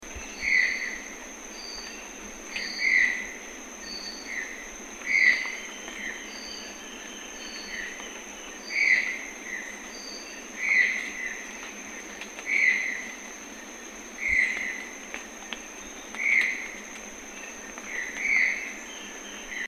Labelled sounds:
Channel-billed Toucan (Ramphastos vitellinus)
- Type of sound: song
- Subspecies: ariel
- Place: Santa Cruz Cabrália, Bahia, Brazil
- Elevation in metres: 130
- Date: 2011-10-28 07:00
- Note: FNJV 29773 - Casa da Floresta